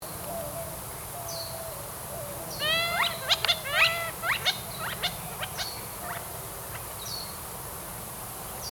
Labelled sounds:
Gambel's Quail (Callipepla gambelii)
- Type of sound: call
- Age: adult
- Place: Beal Lake Restoration Area, Havasu National Wildlife Refuge (near Topock), Mohave, Arizona, United States
- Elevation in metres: 140
- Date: 2023-05-15 07:30
- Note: About 5m away in cottonwood/mesquite dominated restoration area